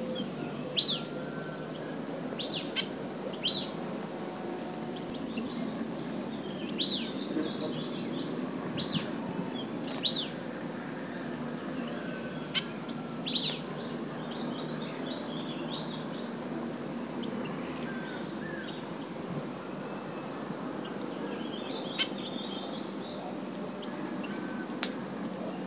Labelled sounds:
Golden-rumped Euphonia (Chlorophonia cyanocephala)
- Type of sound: call